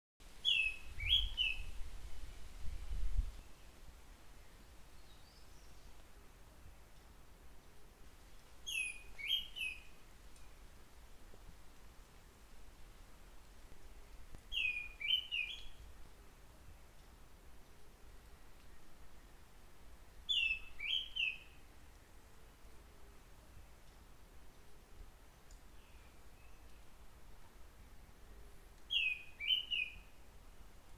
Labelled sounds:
Greenish Schiffornis (Schiffornis virescens)
- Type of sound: song
- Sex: male
- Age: adult
- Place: Reserva Natural del Bosque Mbaracayú (near Yvu), Villa Ygatimí, Canindeyú, Paraguay
- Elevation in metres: 400
- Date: 2023-11-05 11:30